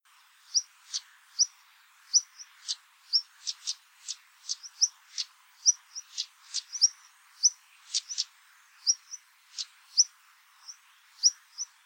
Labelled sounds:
European Stonechat (Saxicola rubicola)
- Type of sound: alarm call
- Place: Leersum, Utrechtse Heuvelrug, Utrecht, Netherlands
- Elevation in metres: 10
- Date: 2013-07-27 15:06